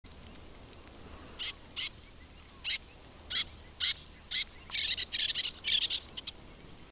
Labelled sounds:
Little Tern (Sternula albifrons)
- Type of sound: flight call
- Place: salinas de bonanza, sanlúcar de barrameda, cádiz, andalucía, Spain
- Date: 2016-06-18
- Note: Grabado en una zona de pesca. Es una tabla de salina cerca de una estación de bombeo la cual, al funcionar, mueve muchos pequeños animalillos a la superficie que las aves aprovechan para darse un banquete